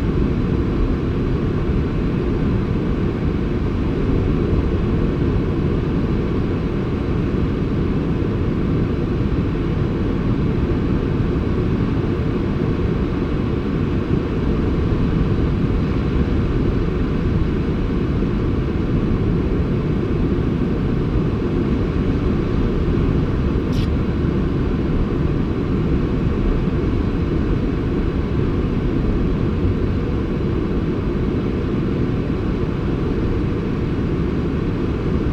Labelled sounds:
Sand Martin (Riparia riparia)